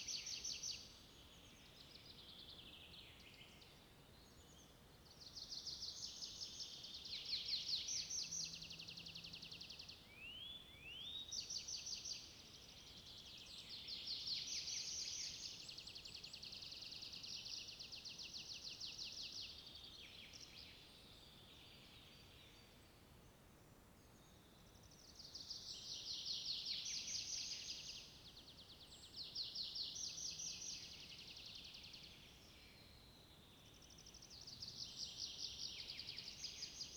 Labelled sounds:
Tree Pipit (Anthus trivialis)
- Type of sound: song